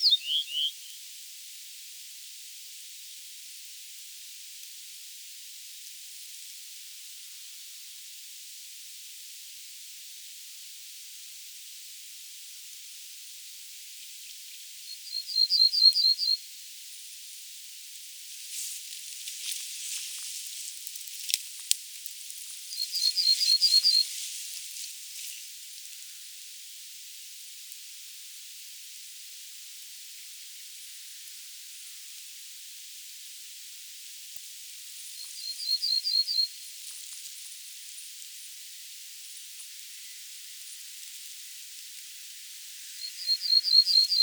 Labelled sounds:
Ortolan Bunting (Emberiza hortulana)
- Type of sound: song